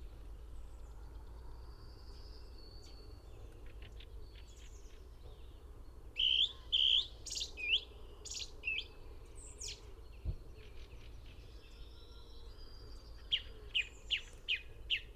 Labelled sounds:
Song Thrush (Turdus philomelos)
- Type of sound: song